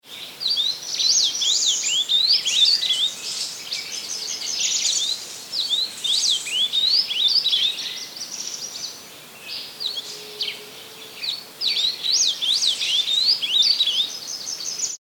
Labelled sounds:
Red-breasted Chat (Granatellus venustus)
- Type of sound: song
- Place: Estacion biologica de Chamela, Jalisco, Mexico
- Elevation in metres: 55
- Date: 2011-05-25 7:45
- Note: singing away from the mike; videotaped